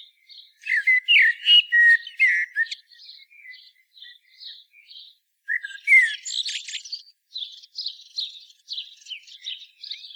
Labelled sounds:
Common Blackbird (Turdus merula)
- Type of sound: song